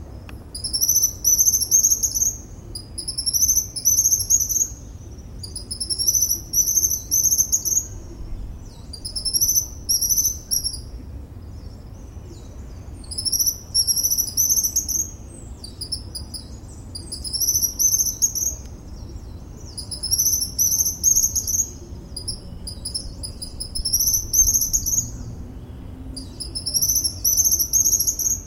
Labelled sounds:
Tropical Kingbird (Tyrannus melancholicus)
- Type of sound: song, morning song
- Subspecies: melancholicus
- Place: Belo Horizonte, Minas Gerais, Brazil
- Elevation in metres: 800
- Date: 2015-11-23 06:01